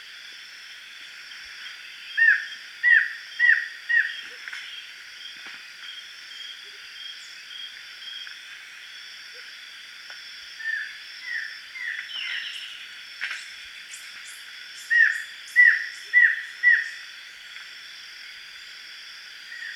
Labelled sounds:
Uniform Antshrike (Thamnophilus unicolor)
- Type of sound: song